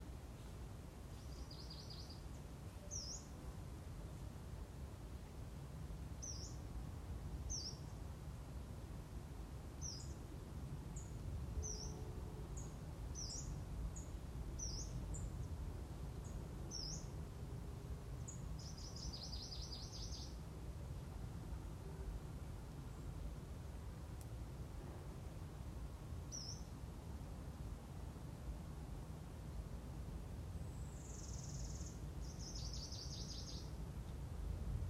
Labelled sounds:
Buff-barred Warbler (Phylloscopus pulcher)
- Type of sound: call, song
- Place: Baihexi, Dali, Yunnan, China
- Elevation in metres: 2400
- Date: 2021-10-30 10:12